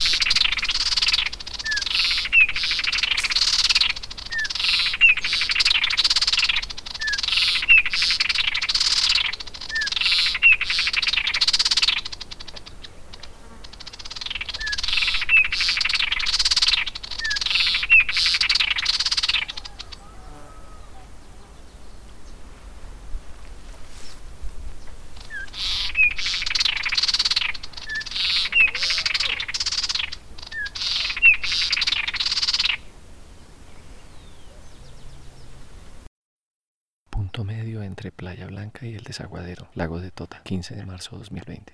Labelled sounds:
Apolinar's Wren (Cistothorus apolinari)
- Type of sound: song
- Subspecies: apolinari
- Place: Vereda Suse, Aquitania, Lago de Tota (5.495, -72.948) - Aquitania, Boyacá, Colombia
- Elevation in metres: 3015
- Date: 2020-03-15 08:30